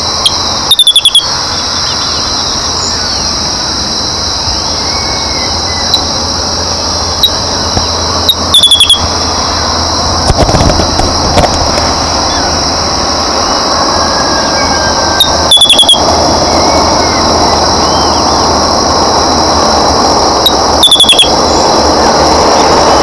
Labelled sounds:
Grey-breasted Crake (Laterallus exilis)
- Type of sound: call